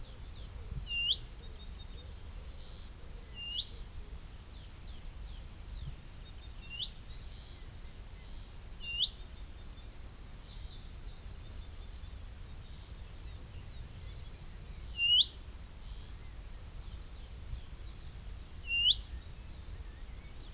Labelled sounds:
Willow Warbler (Phylloscopus trochilus)
- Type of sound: call
- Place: Ryedale District (near West Lutton), North Yorkshire, England, United Kingdom
- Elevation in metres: 100
- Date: 2016-06-23 06:28
- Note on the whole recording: Willow warbler call ... not filtered ... open lavaliers clipped to clothes pegs fastened to branch ... recorded close to birds nest site ... background noise ... time edited